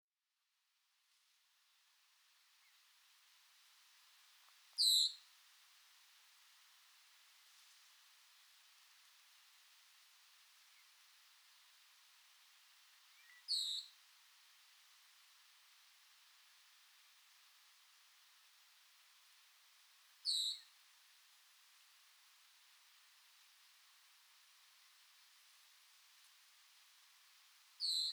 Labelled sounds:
Blue Whistling Thrush (Myophonus caeruleus)
- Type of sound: call, subsong
- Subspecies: temminckii
- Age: juvenile
- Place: Yakhchi Mina, Darvoz, Gorno-Badakhshan Autonomous Province, Tajikistan
- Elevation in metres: 1100
- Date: 2022-06-15 16:30